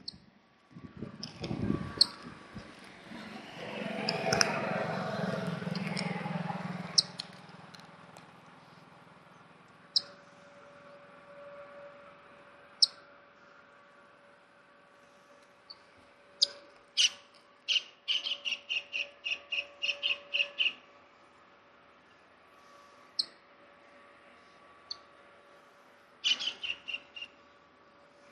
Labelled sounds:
White-throated Kingfisher (Halcyon smyrnensis)
- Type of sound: call
- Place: Bhusawal, Jalgaon, Maharashtra, India
- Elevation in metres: 220
- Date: 2016-12-05